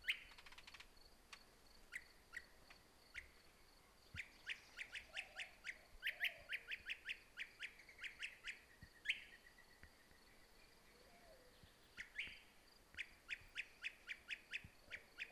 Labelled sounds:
Brown-crested Flycatcher (Myiarchus tyrannulus)
- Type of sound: call